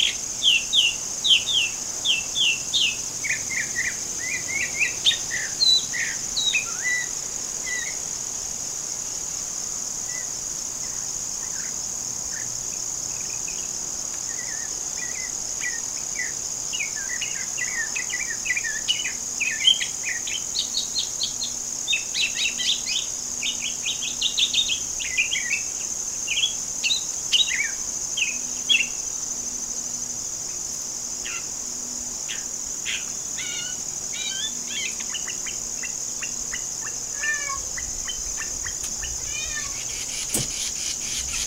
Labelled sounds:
Northern Mockingbird (Mimus polyglottos)
- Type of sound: song